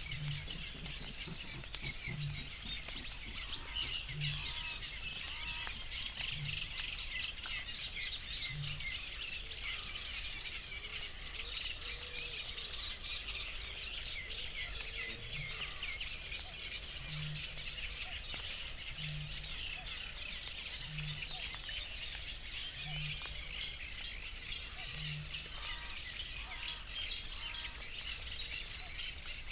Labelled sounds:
Eurasian Bittern (Botaurus stellaris)
- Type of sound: song